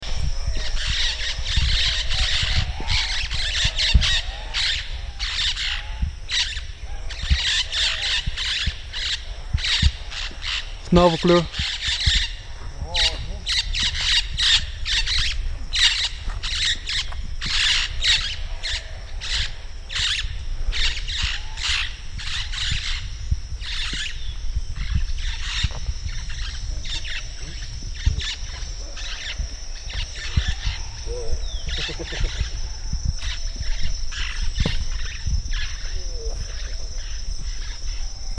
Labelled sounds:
Red-billed Parrot (Pionus sordidus)
- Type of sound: flight call
- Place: Above Afluentes, San Martin, Peru
- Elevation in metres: 1400
- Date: 2006-09-24 15:00
- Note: A group flying by, nicely seen